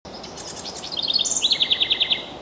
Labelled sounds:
House Wren (Troglodytes aedon)
- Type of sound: song
- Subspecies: parkmanii
- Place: Lundbreck Falls, AB, Canada
- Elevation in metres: 1300
- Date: 2012-05-19 09:00